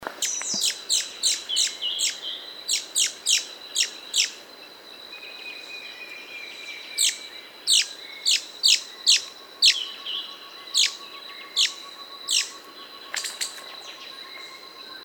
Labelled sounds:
Dusky-tailed Antbird (Drymophila malura)
- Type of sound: call
- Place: Intervales State Park. Carmo road, Brazil
- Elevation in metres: 900
- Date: 2004-04-07 07:37
- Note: humid forest - in dense bracken beside road